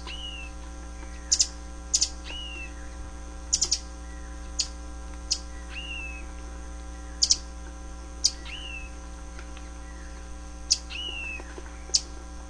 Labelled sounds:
Black-throated Antbird (Myrmophylax atrothorax)